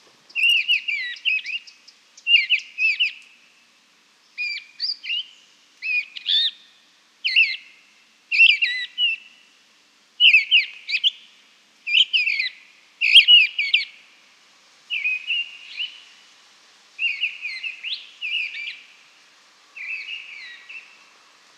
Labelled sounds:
Mistle Thrush (Turdus viscivorus)
- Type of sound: song
- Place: Arrondissement de Bar-sur-Aube (near Radonvilliers), Aube, Grand Est, France
- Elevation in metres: 140
- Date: 2022-01-01 08:00